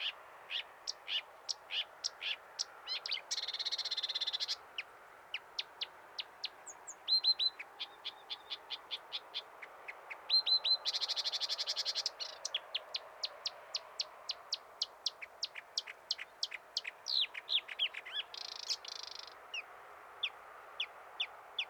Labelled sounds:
Marsh Warbler (Acrocephalus palustris)
- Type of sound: song